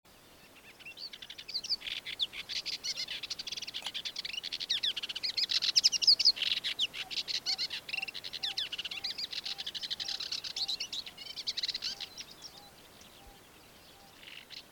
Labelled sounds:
Sykes's Warbler (Iduna rama)
- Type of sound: song
- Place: Kyzylkol Lake, Kazakhstan
- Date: 2009-05-07 10:00